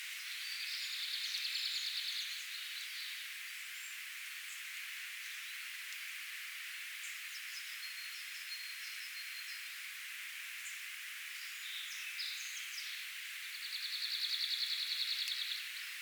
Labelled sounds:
Arctic Warbler (Phylloscopus borealis)
- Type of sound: song
- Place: Rechka Mishiha village at Baikal Ringing Station, Tankhoy, Irkutsk, Russian Federation
- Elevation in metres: 461
- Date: 2018-05-26 05:46
- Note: Volume increase and high pass filter using Audacity